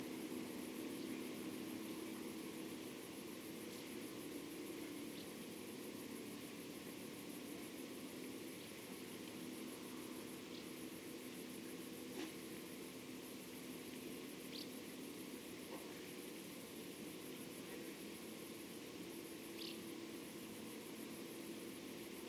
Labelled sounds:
Common House Martin (Delichon urbicum)
- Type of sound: flight call, nocturnal flight call
- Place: Goeree-Overflakkee (near Ooltgensplaat), Goeree-Overflakkee, Zuid-Holland, Netherlands
- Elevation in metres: 0
- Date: 2020-09-02 21:29